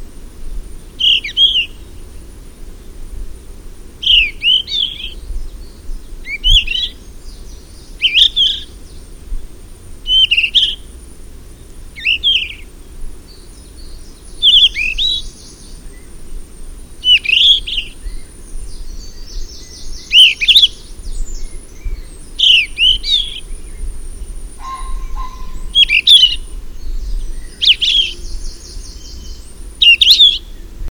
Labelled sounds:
Yellow-rumped Flycatcher (Ficedula zanthopygia)
- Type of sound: song